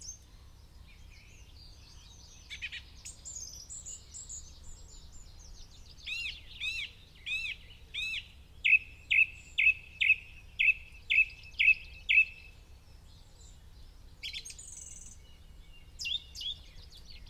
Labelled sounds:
Song Thrush (Turdus philomelos)
- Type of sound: song